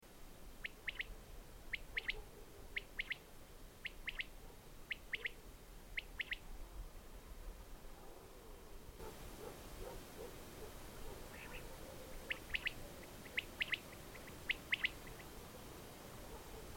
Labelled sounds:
Common Quail (Coturnix coturnix)
- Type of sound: song
- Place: Gmina Komarów-Osada (near Wolica Śniatycka), zamojski, Lublin Voivodeship, Poland
- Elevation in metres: 240
- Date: 2012-06-02 10:00